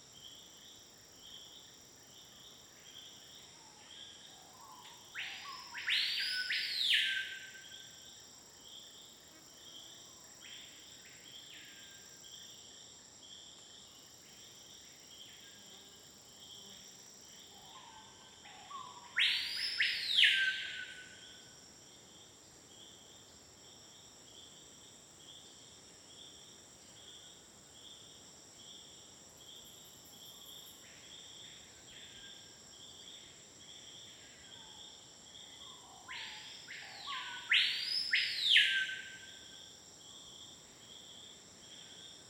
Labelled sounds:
Screaming Piha (Lipaugus vociferans)
- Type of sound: song